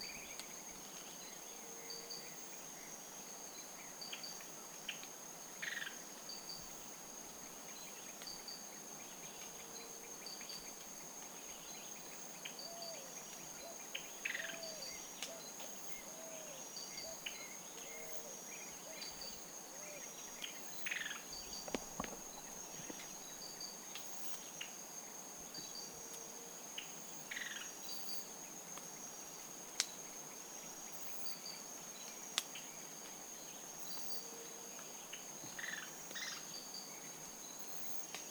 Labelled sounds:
Smoky-fronted Tody-Flycatcher (Poecilotriccus fumifrons)
- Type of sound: song